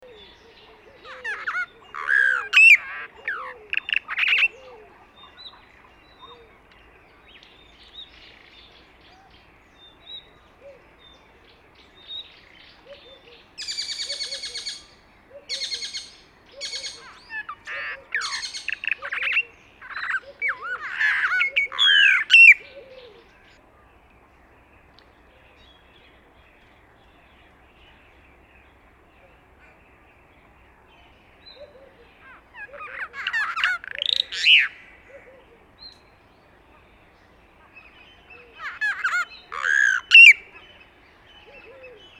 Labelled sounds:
Rüppell's Starling (Lamprotornis purpuroptera)
- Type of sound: song
- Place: Awash National Park, Ethiopia
- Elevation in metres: 1000
- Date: 2014-12-24 08:30
- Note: natural vocalizations; song from a single bird near the top of a tall tree in gallery forest along a small river